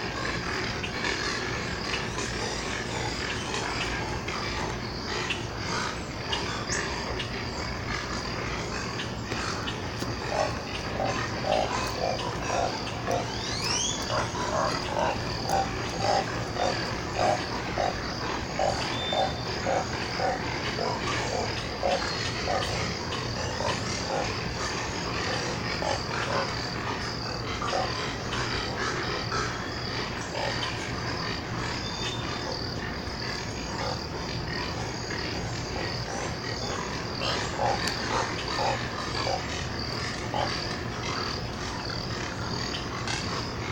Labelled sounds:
Neotropic Cormorant (Nannopterum brasilianum)
- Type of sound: song